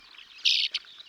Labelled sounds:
Mediterranean Short-toed Lark (Alaudala rufescens)
- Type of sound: call
- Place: Campo de Belchite (near Codo), Zaragoza, Aragon, Spain
- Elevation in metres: 260
- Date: 2022-05-18 06:00